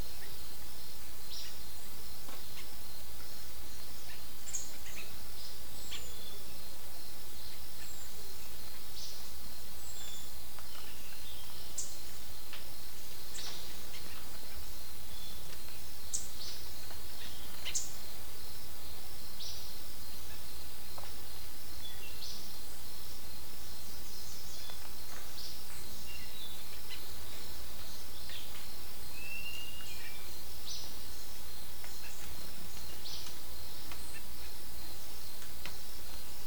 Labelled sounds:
Blue-naped Chlorophonia (Chlorophonia cyanea)
- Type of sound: Contact calls, call
- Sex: female, male
- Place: Parque Regional Barbas-Bremen, Filandia, Quindio. Sector Bremen-La Popa, Colombia
- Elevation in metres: 1800
- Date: 2007-11-12 07:40